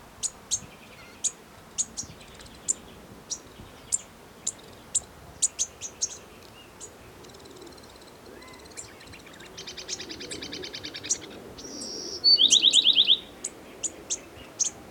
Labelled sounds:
Bewick's Wren (Thryomanes bewickii)
- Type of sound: call
- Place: Arizona (near Oracle), Pinal County, Arizona, United States
- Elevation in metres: 1300
- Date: 2020-05-28 09:30
- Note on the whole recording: I was recording Lucy's Warblers when this louder bird flew into a tree and started calling. The habitat is a mesquite bosque in a transition zone between the bosque and oak woodlands on the lower slopes of Mt. Lemmon. I'm guessing a kingbird, flycatcher or Bewick's Wren?